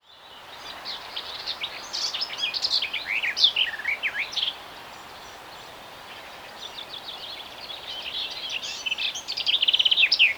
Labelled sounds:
Garden Warbler (Sylvia borin)
- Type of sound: song
- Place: Gemeinde Koblach (near Koblach), Feldkirch, Vorarlberg, Austria
- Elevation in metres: 420
- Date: 2021-06-12 08:00